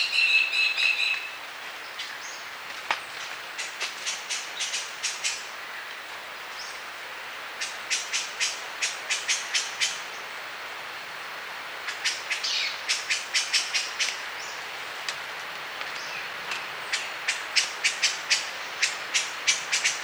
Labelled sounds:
Red-crowned Ant Tanager (Habia rubica)
- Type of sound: two different calls